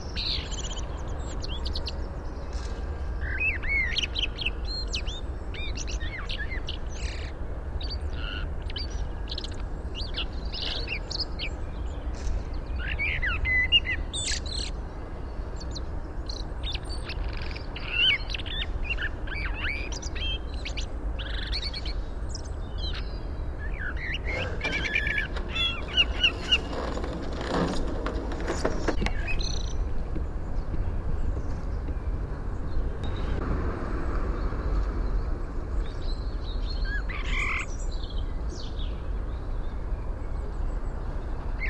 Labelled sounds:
Common Blackbird (Turdus merula)